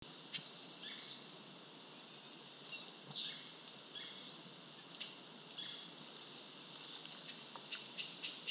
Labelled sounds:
Salvadori's Antwren (Myrmotherula minor)
- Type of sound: call
- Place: São Miguel Arcanjo, São Paulo, Brazil
- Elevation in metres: 800
- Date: 2020-06-19 06:30